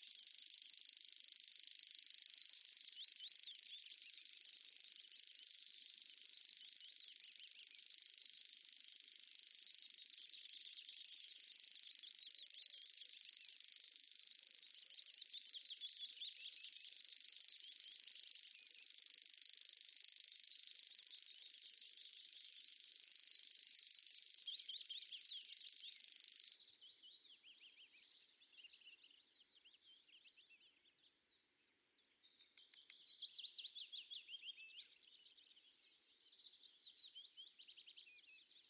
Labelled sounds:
Common Grasshopper Warbler (Locustella naevia)
- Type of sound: song